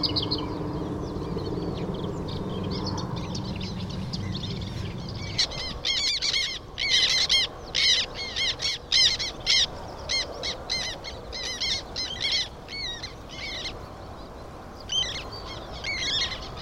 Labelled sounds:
Black Tern (Chlidonias niger)
- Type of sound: call